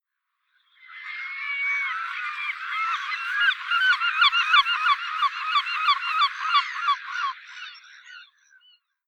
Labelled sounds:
European Herring Gull (Larus argentatus)
- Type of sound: call, song
- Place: La Guérinière, Vendée, Pays de la Loire, France
- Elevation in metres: 0
- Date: 2016-08-01 20:43